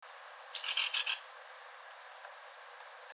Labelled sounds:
Great Spotted Woodpecker (Dendrocopos major)
- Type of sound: call
- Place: Bobingen / Schwettinger -in Bayern, Germany
- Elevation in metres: 516
- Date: 2018-09-05